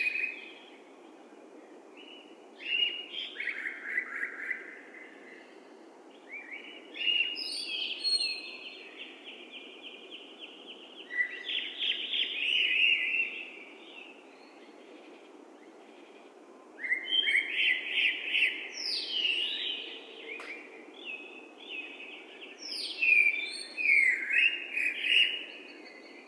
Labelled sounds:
Chinese Blackbird (Turdus mandarinus)
- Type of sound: dawn song